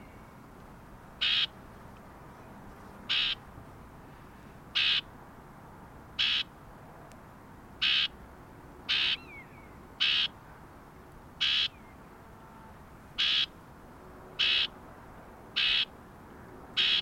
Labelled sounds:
Common Whitethroat (Curruca communis)
- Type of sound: alarm call